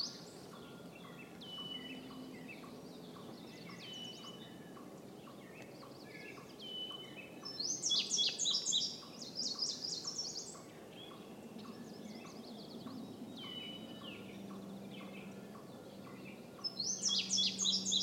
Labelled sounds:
Indigo Bunting (Passerina cyanea)
- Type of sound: song